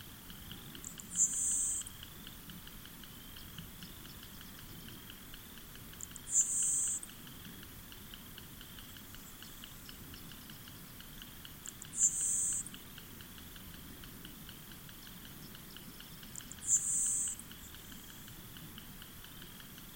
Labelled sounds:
Yellow Rail (Coturnicops noveboracensis)
- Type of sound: clicking